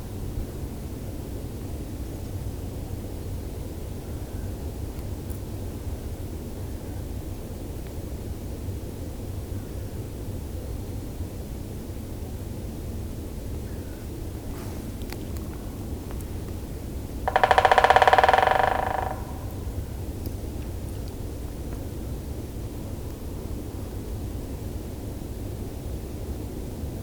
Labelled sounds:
White-backed Woodpecker (Dendrocopos leucotos)
- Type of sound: drumming